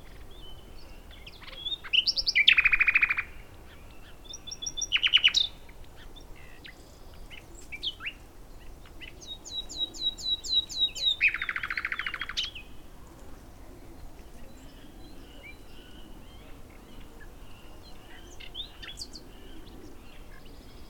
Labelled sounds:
Common Nightingale (Luscinia megarhynchos)
- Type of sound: song